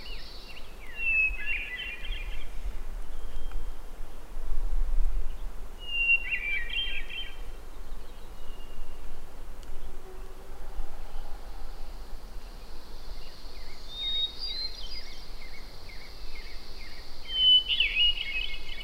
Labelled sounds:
Hermit Thrush (Catharus guttatus)
- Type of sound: song